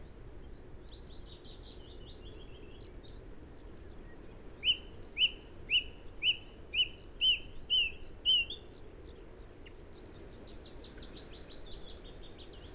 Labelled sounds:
Song Thrush (Turdus philomelos)
- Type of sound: song